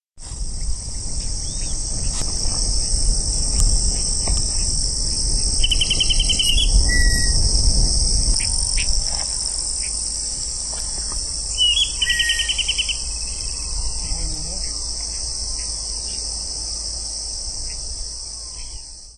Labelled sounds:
Scarlet-headed Blackbird (Amblyramphus holosericeus)
- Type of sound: song
- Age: adult
- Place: Rocha- Castillos- Paso del bañado, Uruguay
- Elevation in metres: 10
- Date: 2020-02-01 18:30